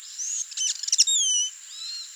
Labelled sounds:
Rose-throated Becard (Pachyramphus aglaiae)
- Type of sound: call
- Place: Boca del Río, Boca del Río, Veracruz, Mexico
- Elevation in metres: 0
- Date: 2023-07-14 07:11